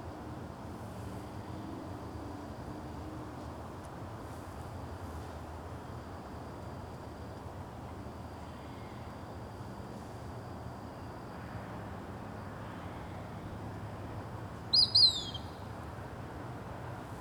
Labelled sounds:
Mississippi Kite (Ictinia mississippiensis)
- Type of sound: call